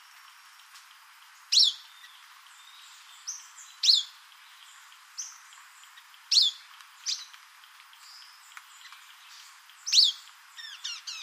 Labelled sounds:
Unicolored Antwren (Myrmotherula unicolor)
- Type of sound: call